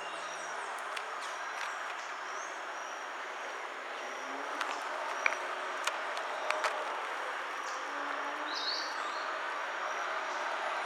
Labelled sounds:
Forest Elaenia (Myiopagis gaimardii)
- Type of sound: song